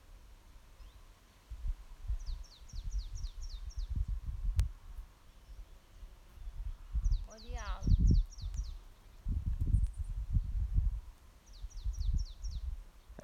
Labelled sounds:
Coal Tit (Periparus ater)
- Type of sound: aberrant, song
- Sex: male
- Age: adult
- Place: Gotland (near Katthammarsvik), Gotland, Gotlands län, Sweden
- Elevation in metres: 0
- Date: 2021-07-20 11:00